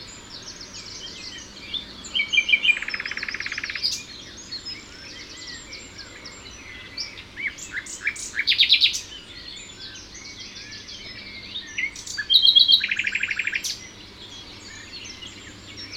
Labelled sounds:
Common Nightingale (Luscinia megarhynchos)
- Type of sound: song